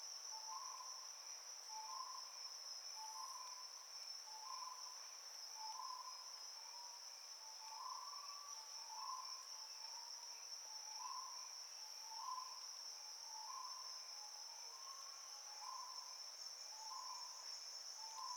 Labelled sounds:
Starred Wood Quail (Odontophorus stellatus)
- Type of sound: song